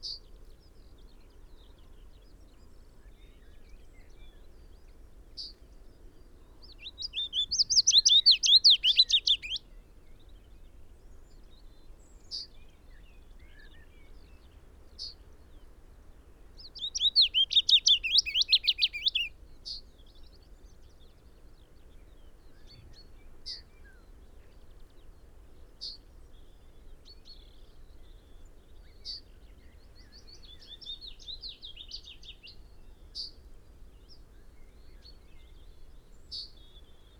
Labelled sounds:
Willow Warbler (Phylloscopus trochilus)